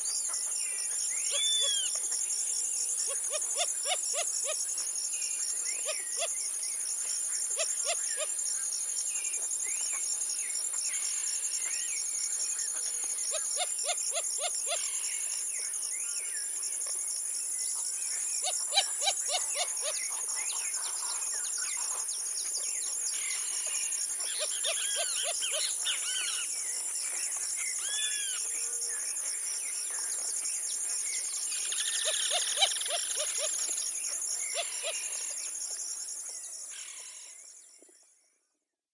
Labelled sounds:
Wattled Jacana (Jacana jacana)
- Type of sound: call